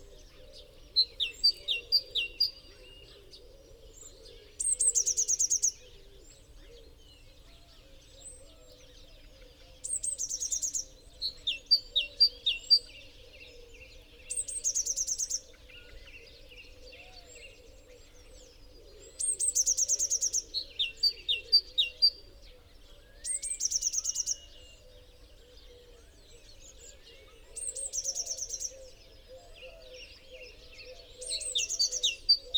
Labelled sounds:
Eurasian Blue Tit (Cyanistes caeruleus)